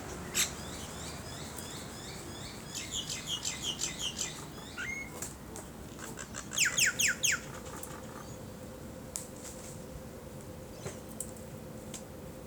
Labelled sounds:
Australian White Ibis (Threskiornis molucca)
- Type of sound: call